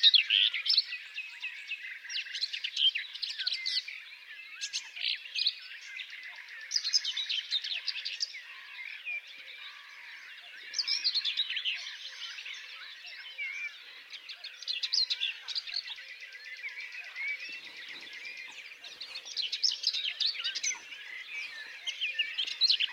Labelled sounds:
Common Whitethroat (Curruca communis)
- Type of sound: song